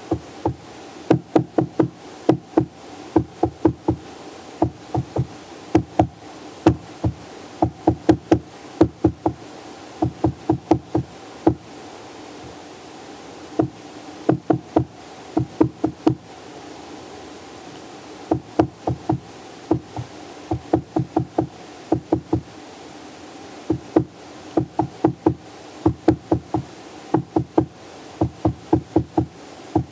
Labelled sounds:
Black Woodpecker (Dryocopus martius)
- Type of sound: drumming